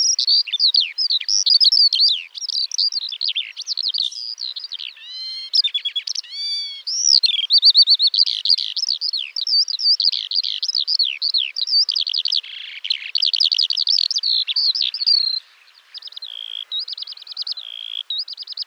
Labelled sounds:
Eurasian Skylark (Alauda arvensis)
- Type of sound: song